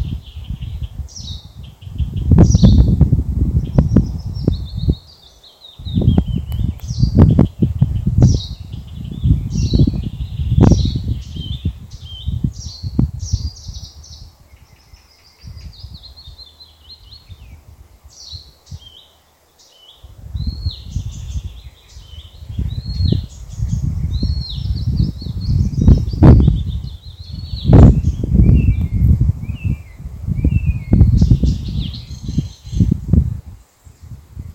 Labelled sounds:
Blyth's Reed Warbler (Acrocephalus dumetorum)
- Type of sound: song